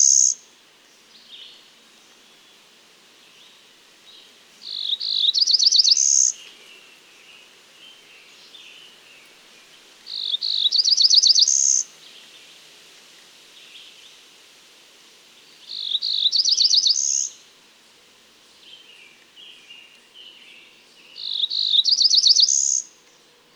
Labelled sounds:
Cerulean Warbler (Setophaga cerulea)
- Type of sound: song